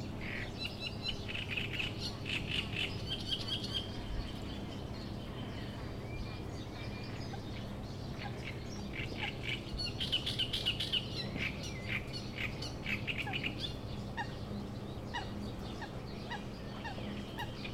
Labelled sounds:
Great Reed Warbler (Acrocephalus arundinaceus)
- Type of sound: song